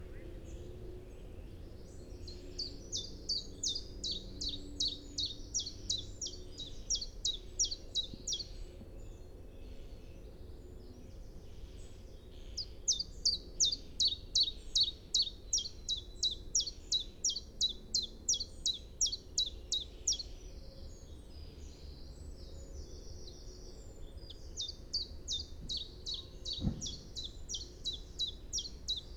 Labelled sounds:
Common Chiffchaff (Phylloscopus collybita)
- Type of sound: song
- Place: Ryedale District (near West Heslerton), North Yorkshire, England, United Kingdom
- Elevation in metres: 170
- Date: 2016-05-09 07:48